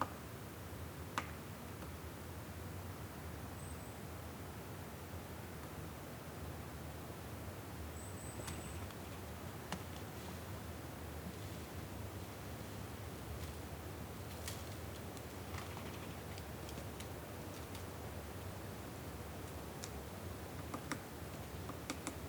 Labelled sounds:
Great Spotted Woodpecker (Dendrocopos major)
- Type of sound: foraging sound